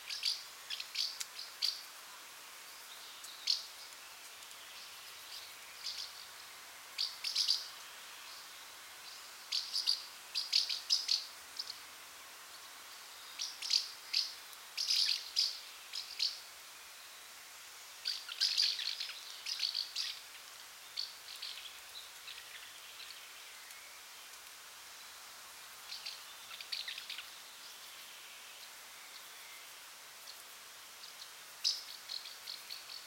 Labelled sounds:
Common House Martin (Delichon urbicum)
- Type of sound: call